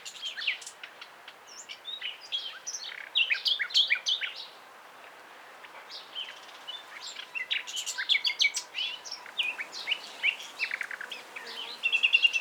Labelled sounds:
Common Nightingale (Luscinia megarhynchos)
- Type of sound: song